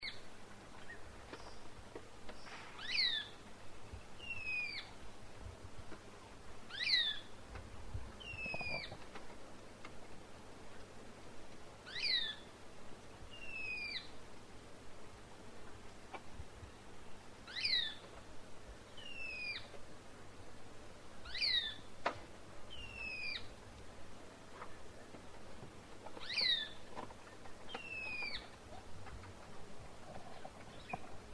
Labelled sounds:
Maranon Spinetail (Synallaxis maranonica)
- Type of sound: call, song
- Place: nr Jaen, Peru